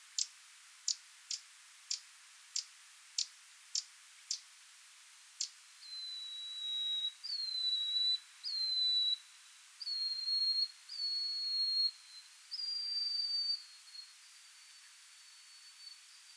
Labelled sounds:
Yellow-bellied Bush Warbler (Horornis acanthizoides)